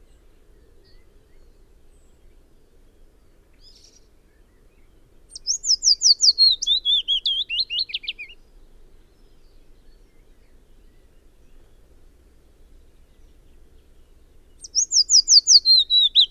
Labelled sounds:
Willow Warbler (Phylloscopus trochilus)
- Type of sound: song